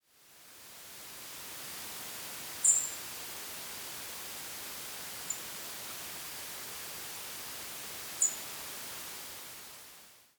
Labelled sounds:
Song Thrush (Turdus philomelos)
- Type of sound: nocturnal flight call
- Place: Urbanização Mato Santo Espírito, Tavira, Faro, Portugal
- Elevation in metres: 30
- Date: 2020-10-25 02:28
- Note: Recorder: Zoom H1n Windscreen: Zoom WSU-1 Editing: Audacity (High-pass filter 3750Hz/6dB, sound normalized to -3dB)